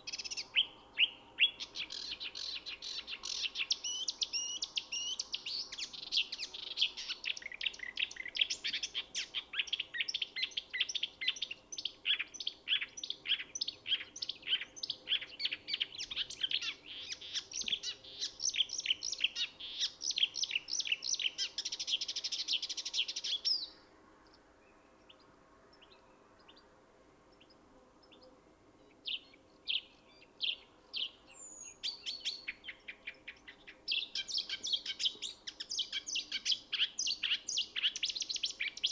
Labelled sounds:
Marsh Warbler (Acrocephalus palustris)
- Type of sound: song